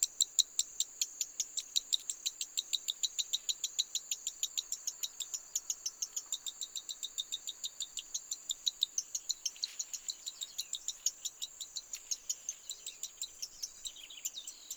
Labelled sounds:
'Mantaro Thornbird' (Phacellodomus tax)
- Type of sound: call